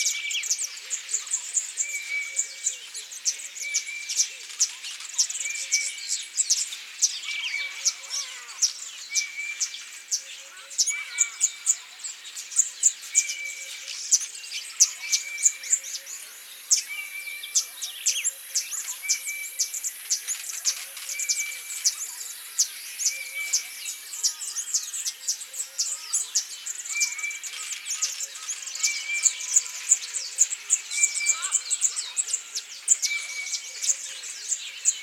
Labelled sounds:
Red-collared Widowbird (Euplectes ardens)